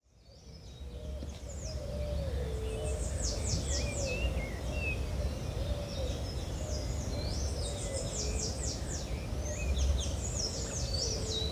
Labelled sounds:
Rufous-bellied Thrush (Turdus rufiventris)
- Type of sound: song
- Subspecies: rufiventris
- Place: Zoológico Municipal de Guarulhos, Guarulhos, São Paulo, Brazil
- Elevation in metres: 750
- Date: 2020-09-11 06:01